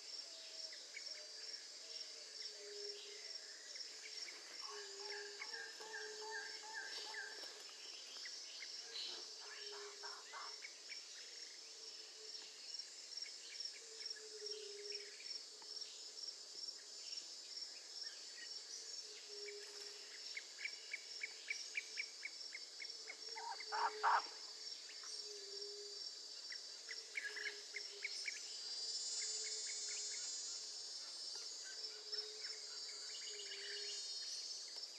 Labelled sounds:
Elegant Trogon (Trogon elegans)
- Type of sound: song